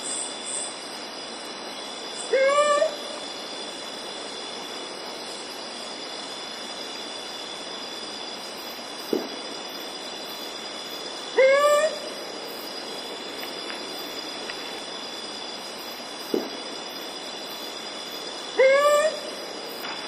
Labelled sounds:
Tawny-browed Owl (Pulsatrix koeniswaldiana)
- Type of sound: alarm call, provável canto mímico
- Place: Lagoinha, Ubatuba, São Paulo, Brazil
- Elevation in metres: 10
- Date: 2016-07-03 19:19